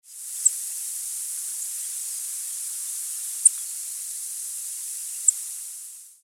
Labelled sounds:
Patagonian Yellow Finch (Sicalis lebruni)
- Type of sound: call
- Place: Laguna Verde, Magallanes, XII Region, Chile
- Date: 2004-11-21